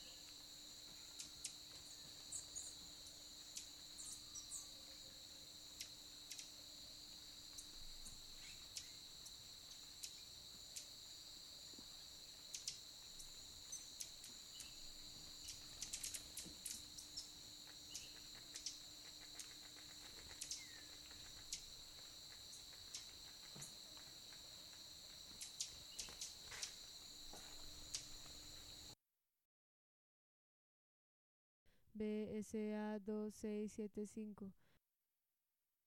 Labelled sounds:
Paradise Tanager (Tangara chilensis)